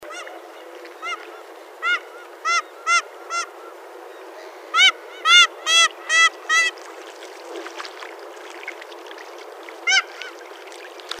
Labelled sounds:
Belcher's Gull (Larus belcheri)
- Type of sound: call
- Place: Pantanos de Villa, Lima, Peru
- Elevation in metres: 0
- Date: 2009-11-29 11:00